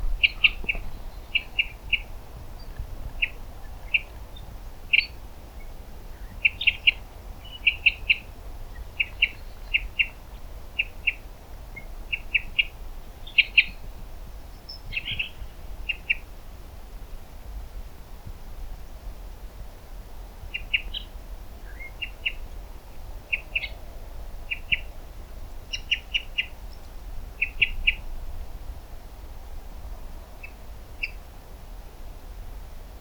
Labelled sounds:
Parrot Crossbill (Loxia pytyopsittacus)
- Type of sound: call
- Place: Uppsala, Uppsala län, Sweden
- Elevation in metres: 40
- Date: 2021-10-16 08:00